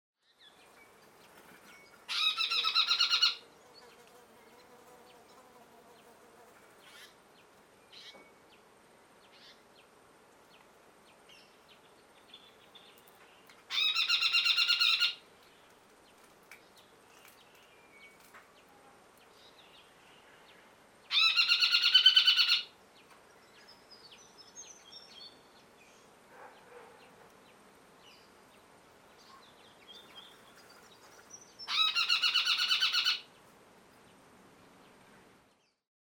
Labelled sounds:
Leaden Flycatcher (Myiagra rubecula)
- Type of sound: alarm call
- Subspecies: rubecula
- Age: juvenile
- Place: Goldie, Macedon Ranges Shire, Victoria, Australia
- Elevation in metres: 550
- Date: 2020-03-27 11:00
- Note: Alarm calls of an immature bird stuck in the woodshed